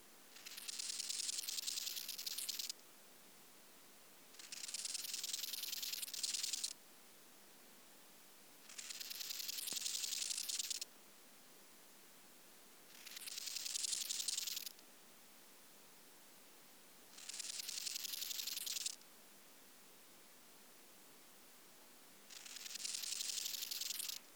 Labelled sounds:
Eisentraut's Bow-winged Grasshopper (Chorthippus eisentrauti)
- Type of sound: calling song